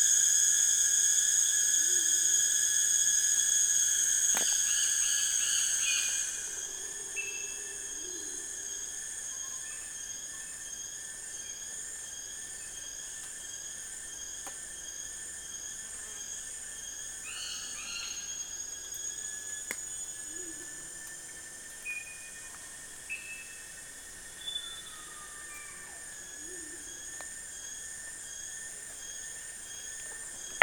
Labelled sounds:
Blue-crowned Racket-tail (Prioniturus discurus)
- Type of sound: call